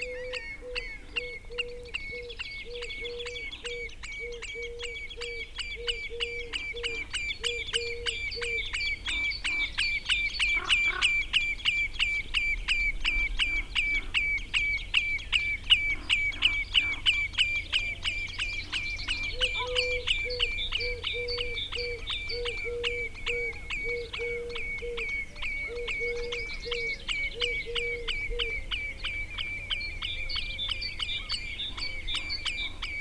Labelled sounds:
Common Redshank (Tringa totanus)